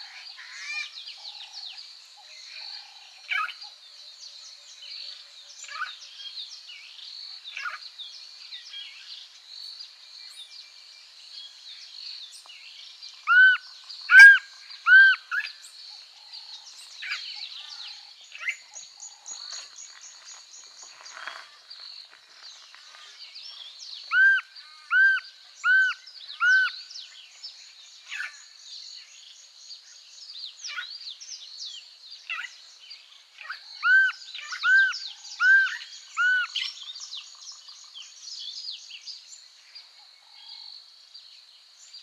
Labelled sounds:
Common Scimitarbill (Rhinopomastus cyanomelas)
- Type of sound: song